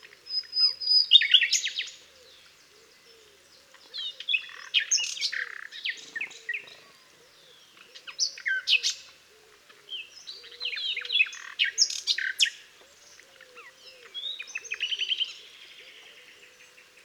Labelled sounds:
Common Nightingale (Luscinia megarhynchos)
- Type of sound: song